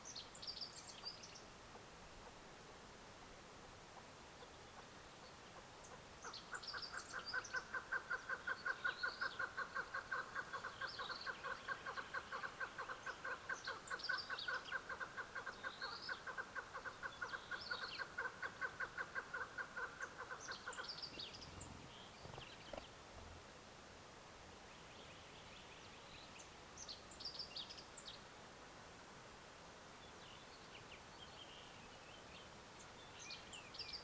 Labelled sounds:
Chukar Partridge (Alectoris chukar)
- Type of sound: song